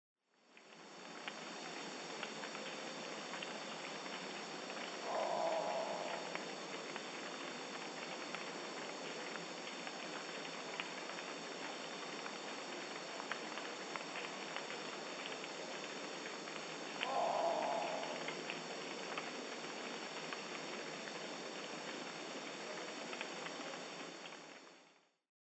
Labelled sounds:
Great Potoo (Nyctibius grandis)
- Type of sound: call, song
- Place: Rio Branco, Acre, Brazil
- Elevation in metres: 200
- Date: 2013-07-13 20:30